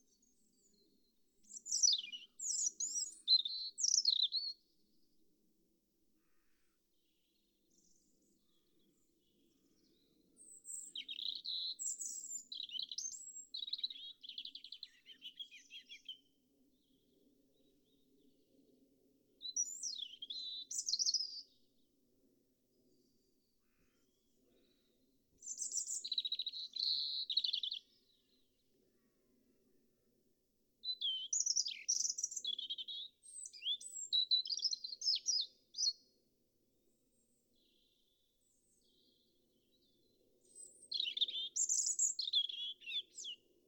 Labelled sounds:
European Robin (Erithacus rubecula)
- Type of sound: song